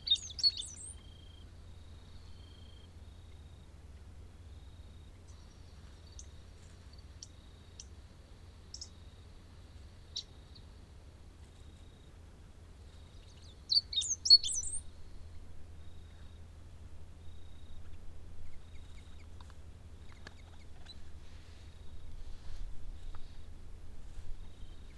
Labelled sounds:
Pampa Finch (Embernagra platensis)